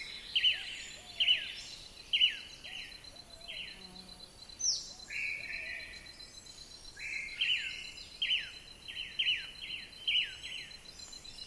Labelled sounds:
Yungas Manakin (Chiroxiphia boliviana)
- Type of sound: call